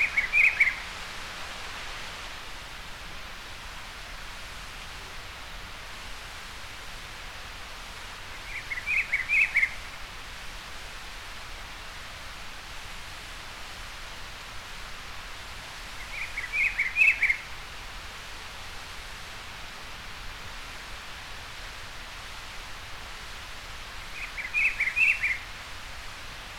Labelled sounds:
Rufous-browed Peppershrike (Cyclarhis gujanensis)
- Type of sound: song